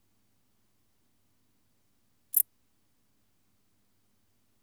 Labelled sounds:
Dark Bush-cricket (Pholidoptera griseoaptera)
- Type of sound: calling song
- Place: Schin op Geul, Schaelsberg, Netherlands
- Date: 1992-09-09